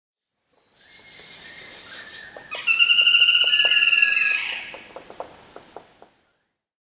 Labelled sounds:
Black-rumped Flameback (Dinopium benghalense)
- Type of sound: song
- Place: Bardia National Park, Bheri, Mid-Western Region, Nepal
- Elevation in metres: 160
- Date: 2012-12-13 13:30